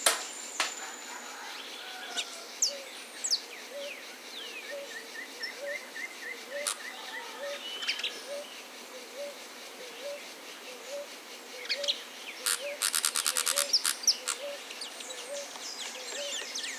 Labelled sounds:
Saffron Finch (Sicalis flaveola)
- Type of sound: song